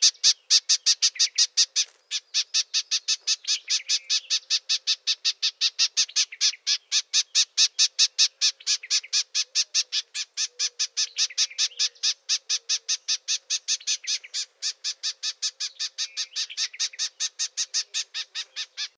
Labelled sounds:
White-eyed Vireo (Vireo griseus)
- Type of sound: call